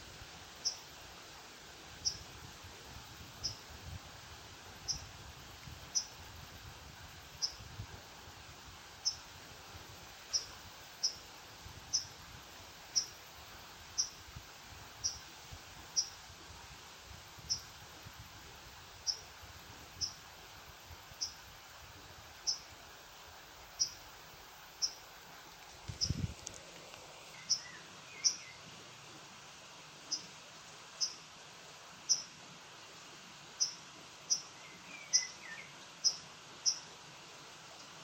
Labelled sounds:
Yellowhammer (Emberiza citrinella)
- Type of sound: alarm call